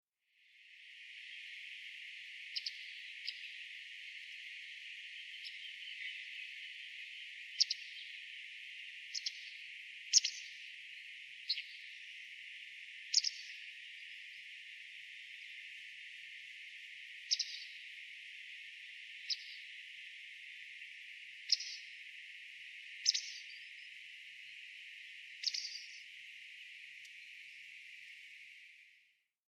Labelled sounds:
White Wagtail (Motacilla alba)
- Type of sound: call
- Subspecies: yarrellii
- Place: Voorhaven Zeebrugge, West-Vlaanderen, Belgium
- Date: 2007-11-02 11:05